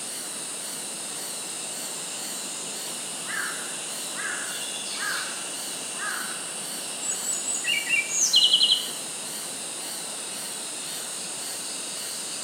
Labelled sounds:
Okinawa Robin (Larvivora namiyei)
- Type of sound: song